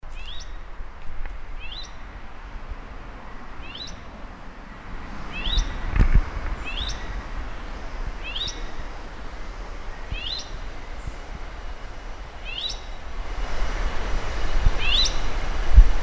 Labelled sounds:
Olive Bulbul (Iole viridescens)
- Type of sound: call
- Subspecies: cinnamomeoventris
- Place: Ton Nga Chang Wildlife Sanctuary, Tambon Thung Tam Sao, Amphoe Hat Yai, Chang Wat Songkhla, Thailand
- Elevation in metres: 100
- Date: 2013-02-12 16:30